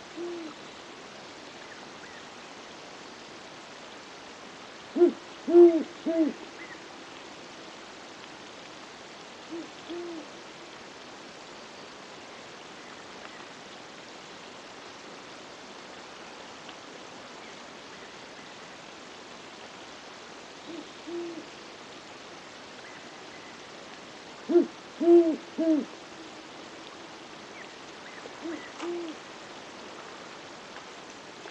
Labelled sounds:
Great Horned Owl (Bubo virginianus)
- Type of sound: song